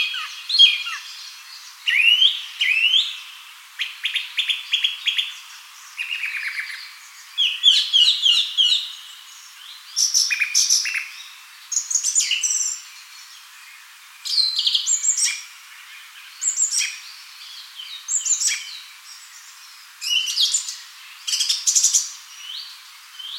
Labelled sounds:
Song Thrush (Turdus philomelos)